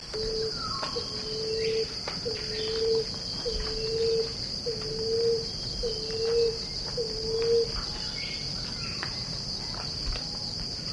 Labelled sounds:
Pacific Emerald Dove (Chalcophaps longirostris)
- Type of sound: song
- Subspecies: timorensis
- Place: East Timor Lore, East Timor
- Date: 2005-05-11